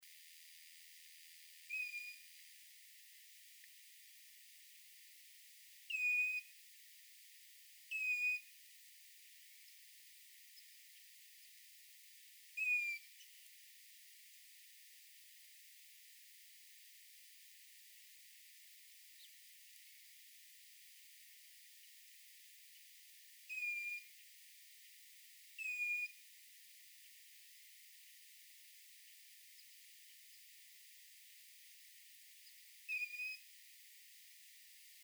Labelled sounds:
Say's Phoebe (Sayornis saya)
- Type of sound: call
- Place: San Bernardino National Wildlife Refuge, Cochise County, Arizona, United States
- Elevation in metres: 1100
- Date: 2012-11-28 08:04